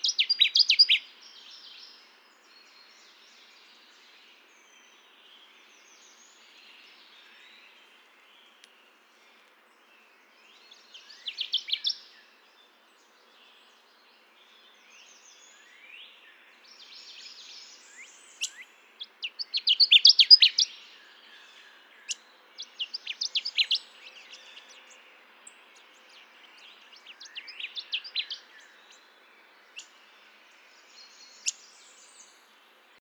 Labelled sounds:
Connecticut Warbler (Oporornis agilis)